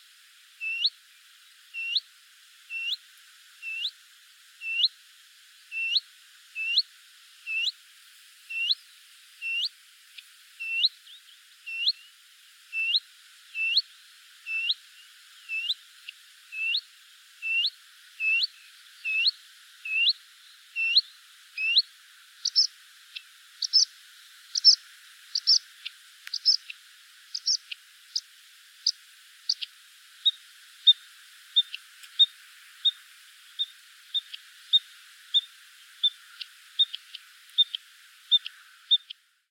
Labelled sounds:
Bluethroat (Luscinia svecica)
- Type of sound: alarm call